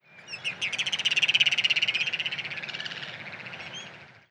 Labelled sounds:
Ruddy Turnstone (Arenaria interpres)
- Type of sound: song
- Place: Lövöbådan, Västerbottens län, Sweden
- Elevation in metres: 0
- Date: 2022-05-14 06:00